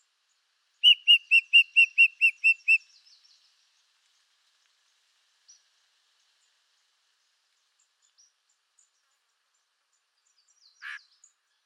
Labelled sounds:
Yellow-breasted Chat (Icteria virens)
- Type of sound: song